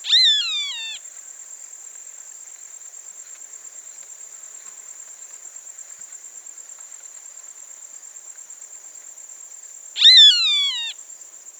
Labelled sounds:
Roadside Hawk (Rupornis magnirostris)
- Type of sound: song